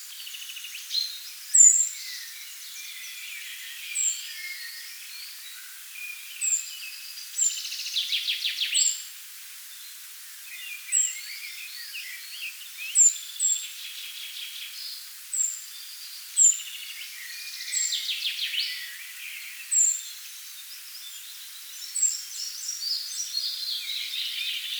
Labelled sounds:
Eurasian Treecreeper (Certhia familiaris)
- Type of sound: alarm call, call
- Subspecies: caucasica
- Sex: female, male
- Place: Mtskheta-Mtianeti, Georgia
- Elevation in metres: 1500
- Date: 2019-06-06 16:00
- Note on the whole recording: alarm/excitement calls of two birds (pair) carrying food, one single call of a different type at 1:29